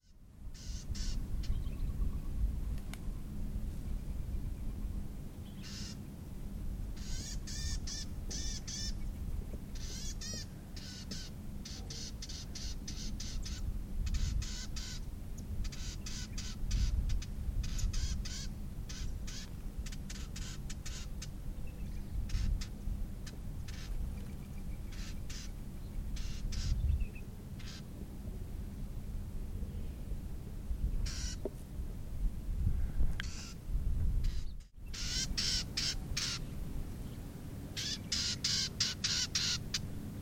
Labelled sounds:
Menetries's Warbler (Curruca mystacea)
- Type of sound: alarm call
- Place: Lulu Island, Abu Dhabi, United Arab Emirates
- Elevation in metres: 0
- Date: 2015-10-03 10:00
- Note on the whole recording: Recently arrived migrant male calling persistently from low bushes in planted vegetation strip - first from low gum tree then moving into low Salvadora bush